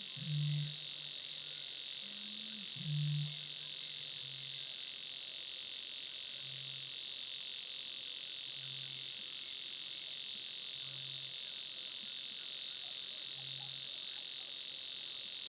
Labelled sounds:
Savi's Warbler (Locustella luscinioides)
- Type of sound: song